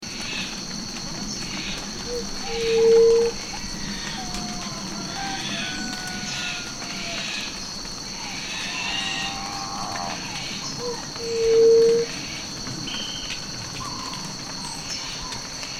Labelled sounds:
White-tipped Dove (Leptotila verreauxi)
- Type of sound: song
- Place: São Roque de Minas, São Roque de Minas, Minas Gerais, Brazil
- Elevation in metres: 850
- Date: 2015-12-19 08:00